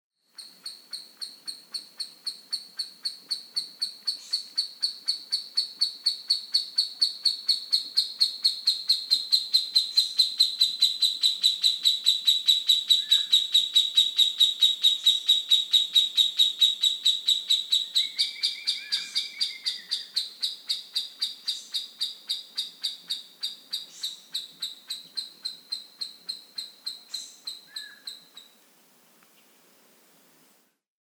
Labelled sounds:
Plain-winged Woodcreeper (Dendrocincla turdina)
- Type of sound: song
- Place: Ubatuba, SP. Folha Seca, Brazil
- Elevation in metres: 10
- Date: 2011-07-15 09:00